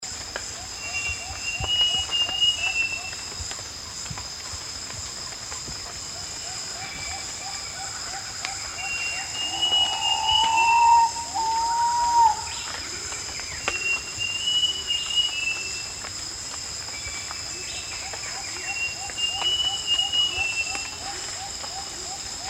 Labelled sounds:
Rusty Mouse-warbler (Origma murina)
- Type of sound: song
- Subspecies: murina
- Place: Varirata National Park, National Capital District, Papua New Guinea
- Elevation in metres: 750
- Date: 2006-12-30 06:12
- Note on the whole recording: Not seen. Ref.: NK (B 116-128)